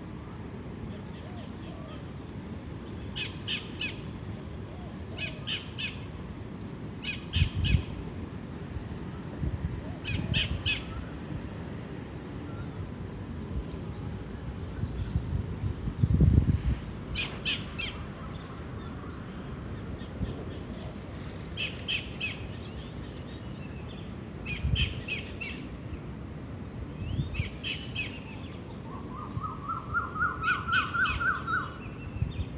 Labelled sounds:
Collared Kingfisher (Todiramphus chloris)
- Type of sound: call